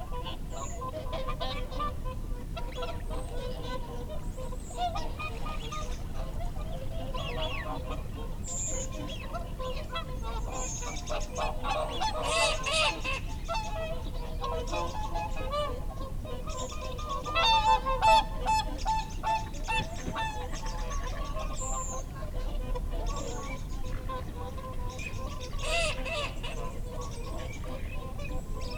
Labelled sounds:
Whooper Swan (Cygnus cygnus)